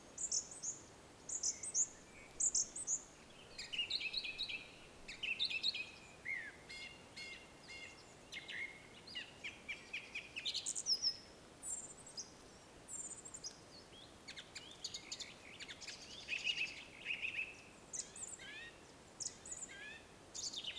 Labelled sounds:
Song Thrush (Turdus philomelos)
- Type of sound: song
- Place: Volovec - Belavý chodník, Slovakia
- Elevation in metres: 1200
- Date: 2012-04-13
- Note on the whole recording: very rich and melodic song